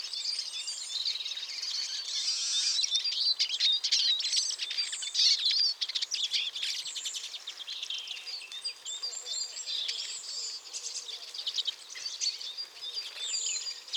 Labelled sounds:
Lesser Redpoll (Acanthis cabaret)